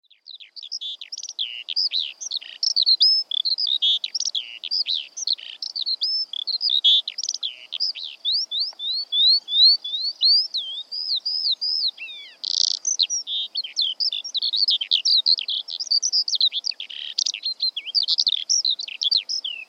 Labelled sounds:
Eurasian Skylark (Alauda arvensis)
- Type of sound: song
- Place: Alto das Rabadeiras, Forcarei, Galicia, Spain
- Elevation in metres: 700
- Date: 2022-05-01 13:30